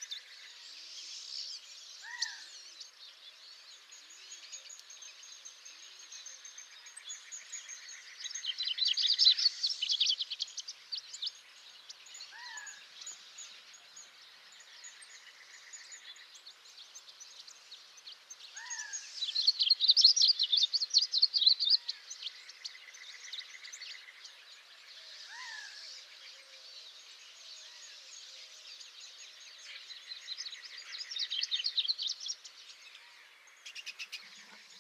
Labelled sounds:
Audubon's Warbler (Setophaga auduboni)